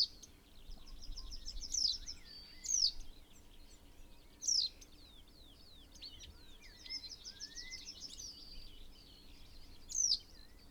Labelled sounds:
Western Yellow Wagtail (Motacilla flava)